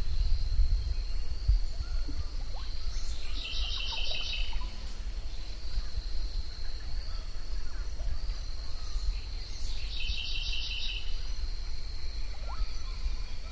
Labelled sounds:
Creamy-bellied Antwren (Herpsilochmus motacilloides)
- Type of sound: song